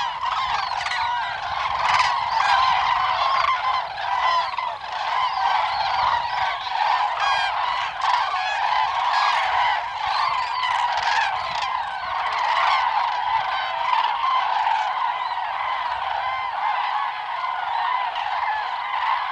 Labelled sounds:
Common Crane (Grus grus)
- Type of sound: call